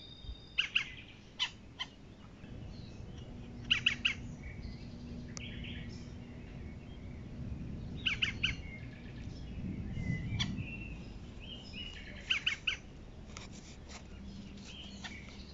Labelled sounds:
European Green Woodpecker (Picus viridis)